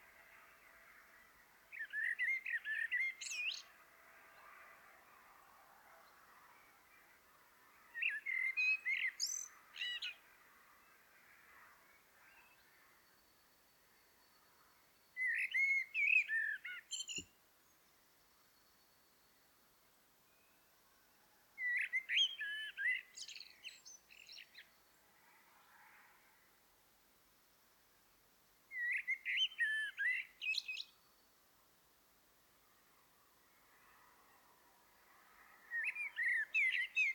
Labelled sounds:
Common Blackbird (Turdus merula)
- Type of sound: song